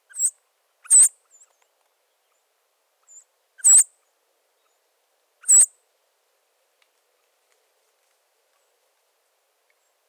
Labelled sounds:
Eurasian Hoopoe (Upupa epops)